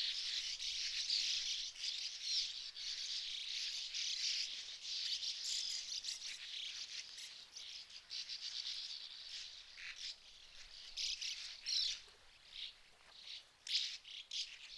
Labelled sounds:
Sand Martin (Riparia riparia)
- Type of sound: call